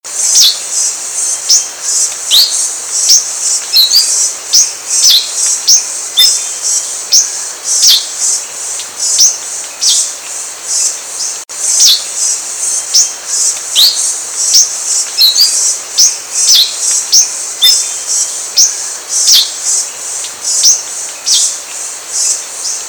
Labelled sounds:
White-tailed Crested Flycatcher (Elminia albonotata)
- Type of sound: call
- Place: Nyumbanitu, Udzungwa Mts, Iringa Region, Tanzania
- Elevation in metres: 1530
- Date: 1992-03-28 06:56
- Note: Insect call is very loud here - but still do think that the recording have a purpose here at XC. Here is what seems to be a single individual calling - mostly there are two birds together when seen. Sequence repeated twice